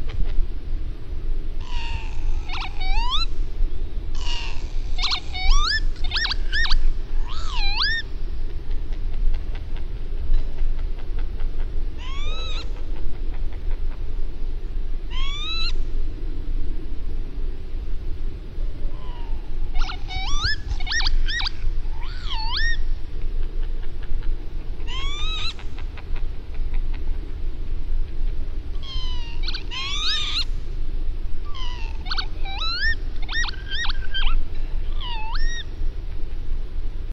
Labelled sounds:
Northern Lapwing (Vanellus vanellus)